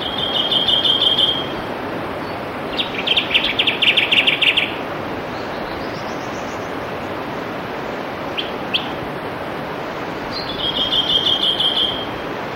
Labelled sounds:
Slaty Robin (Peneothello cyanus)
- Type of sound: song